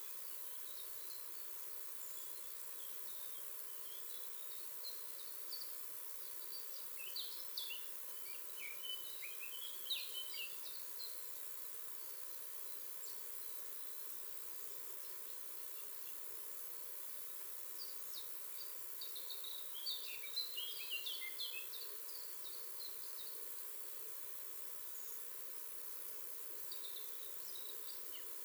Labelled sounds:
Eurasian Blackcap (Sylvia atricapilla)
- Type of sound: song